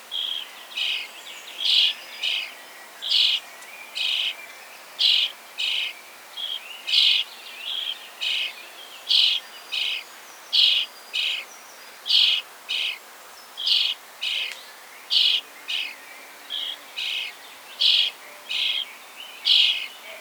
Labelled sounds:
Common Starling (Sturnus vulgaris)
- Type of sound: begging call
- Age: nestling
- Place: Paslières, Puy-de-Dôme, Auvergne-Rhône-Alpes, France
- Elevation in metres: 400
- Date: 2021-04-30 15:30
- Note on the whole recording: Nestlings calling from the nest hole. Equipment: Sennheiser ME67/K6 + Olympus LS-12 Distance: <2m Edits: -6dB HPF at 1200Hz